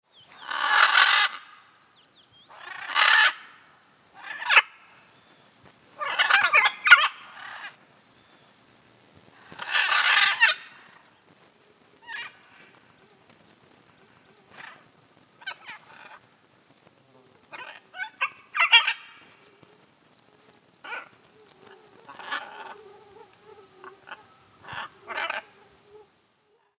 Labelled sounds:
Blue-and-yellow Macaw (Ara ararauna)
- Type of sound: song
- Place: Estancia Caparu, Santa Cruz, Bolivia
- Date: 2006-04-26